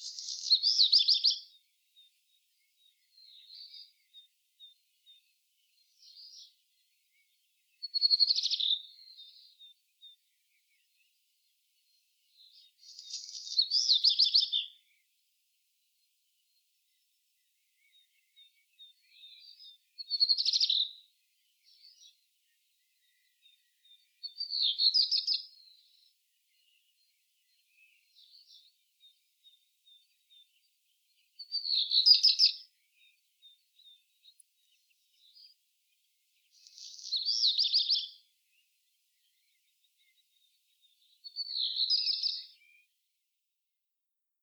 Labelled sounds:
Black Redstart (Phoenicurus ochruros)
- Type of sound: song